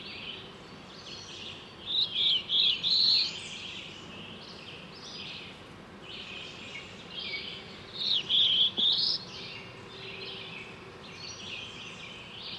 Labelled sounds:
Black-throated Blue Warbler (Setophaga caerulescens)
- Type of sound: song
- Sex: male
- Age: adult
- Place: Skinner State Park (near Hadley), Hampshire County, Massachusetts, United States
- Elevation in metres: 280
- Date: 2021-05-26 06:00